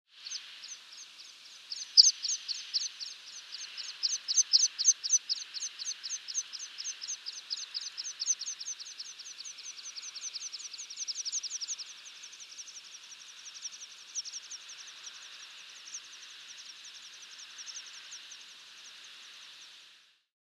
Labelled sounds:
Water Pipit (Anthus spinoletta)
- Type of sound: song
- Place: Le Monêtier-les-Bains, Hautes-Alpes, Provence-Alpes-Côte d'Azur, France
- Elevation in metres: 2100
- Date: 2011-05-19